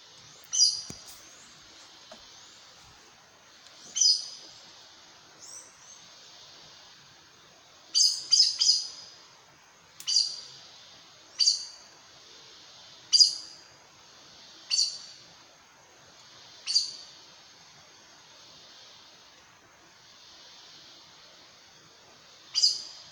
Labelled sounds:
Collared Aracari (Pteroglossus torquatus)
- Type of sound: song